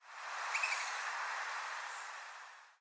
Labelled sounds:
Iberian Green Woodpecker (Picus sharpei)
- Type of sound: alarm call
- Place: Centro Urbano de Santo Tirso, Porto, Portugal
- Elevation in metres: 70
- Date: 2022-06-21 13:21